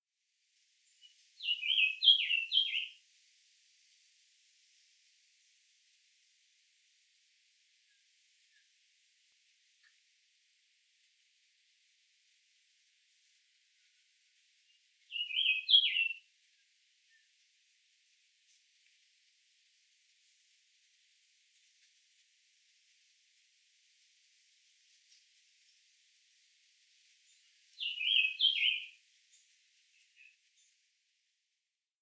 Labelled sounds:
Rose-throated Tanager (Piranga roseogularis)
- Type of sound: song
- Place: Flores, Flores, Petén Department, Guatemala
- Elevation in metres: 220
- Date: 2024-02-12 08:00
- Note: Singing very actively, over a period of 30 minutes in the canopy, but not to be seen ever